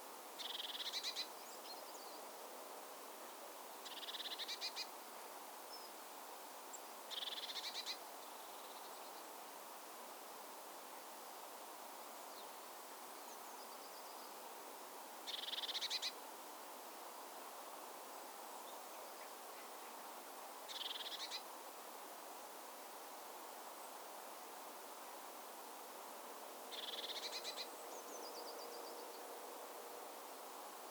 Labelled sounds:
Great Tit (Parus major)